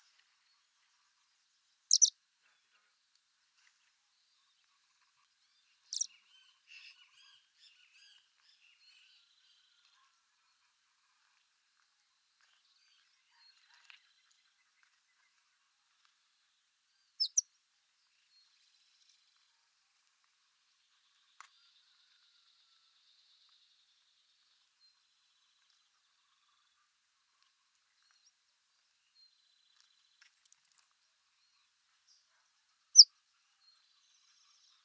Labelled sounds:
Horned Lark (Eremophila alpestris)
- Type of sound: call
- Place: San Pablo Etla, San Pablo Etla, Oaxaca, Mexico
- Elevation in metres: 1700
- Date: 2021-06-06 07:30